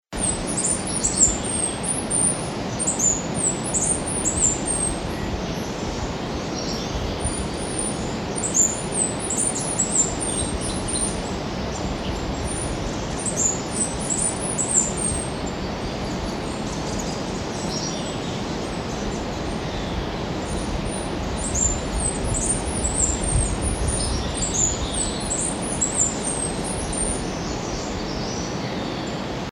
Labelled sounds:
Olive Finch (Arremon castaneiceps)
- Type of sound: song
- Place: Pichincha: Amagusa, Mashpi, Ecuador
- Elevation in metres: 1240
- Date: 2021-04-24 06:55